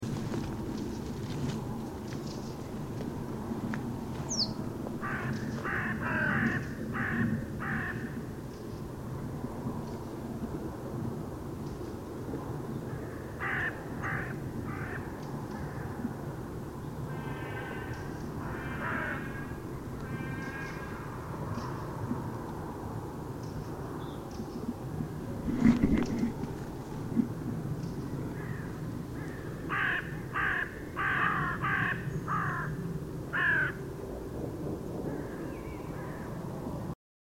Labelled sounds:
Carrion Crow (Corvus corone)
- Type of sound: call
- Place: Joyeux, Ain, Auvergne-Rhône-Alpes, France
- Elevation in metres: 280
- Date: 2018-12-15 10:00